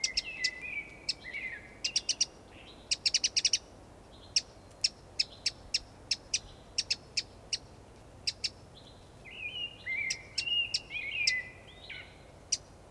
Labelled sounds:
Eurasian Wren (Troglodytes troglodytes)